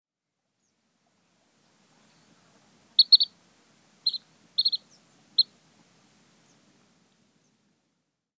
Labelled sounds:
Kentish Plover (Charadrius alexandrinus)
- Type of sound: call, flight call
- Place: Jiuduansha Wetland National Nature Reserve, Shanghai, China
- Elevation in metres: 0
- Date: 2023-09-08 09:43